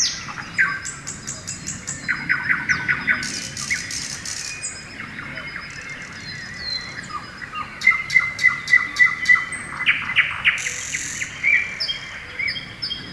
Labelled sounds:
Thrush Nightingale (Luscinia luscinia)
- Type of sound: song